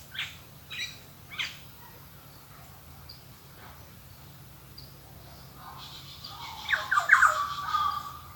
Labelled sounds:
Green Oriole (Oriolus flavocinctus)
- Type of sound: song
- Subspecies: flavocinctus
- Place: Lee Point, Darwin Municipality, Northern Territory, Australia
- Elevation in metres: 10
- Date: 2021-07-09 08:05